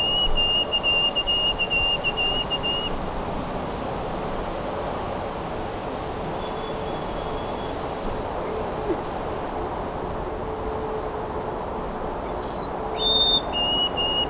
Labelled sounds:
White-throated Sparrow (Zonotrichia albicollis)
- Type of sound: song